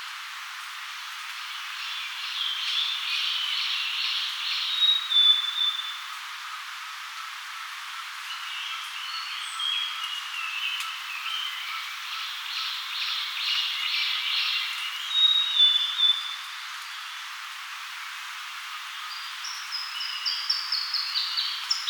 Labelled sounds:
Swynnerton's Robin (Swynnertonia swynnertoni)